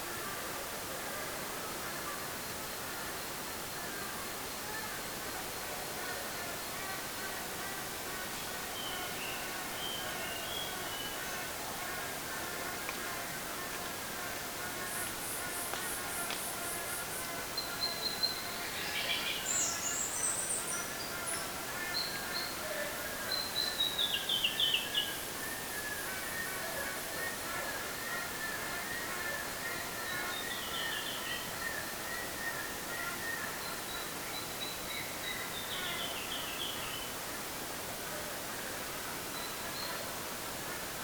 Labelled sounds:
Silvery-cheeked Hornbill (Bycanistes brevis)
- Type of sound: call